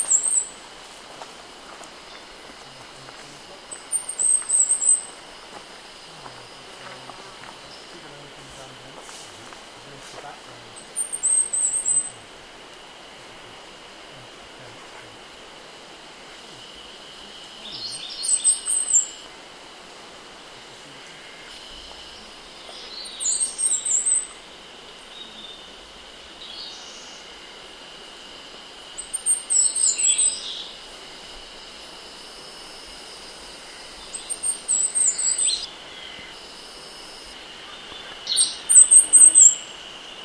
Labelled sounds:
Chestnut-crowned Warbler (Phylloscopus castaniceps)